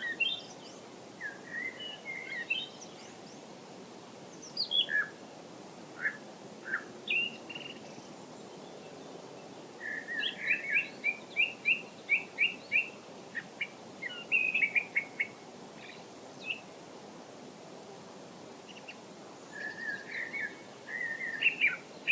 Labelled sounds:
Song Thrush (Turdus philomelos)
- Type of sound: song